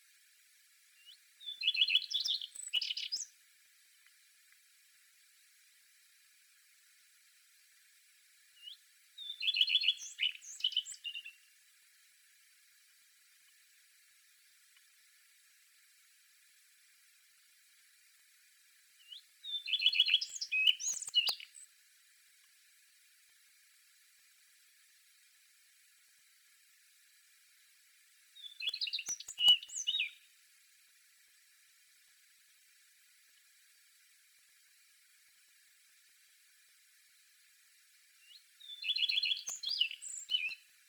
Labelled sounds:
Common Redstart (Phoenicurus phoenicurus)
- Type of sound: song